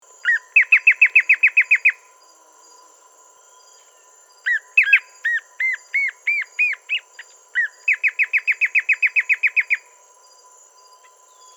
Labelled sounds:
Blackish Antbird (Cercomacroides nigrescens)
- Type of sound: song
- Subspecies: ochrogyna
- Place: Cristalino Jungle Lodge, MT, Brazil
- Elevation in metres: 250
- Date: 2009-08-31 17:30
- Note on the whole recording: song from a pair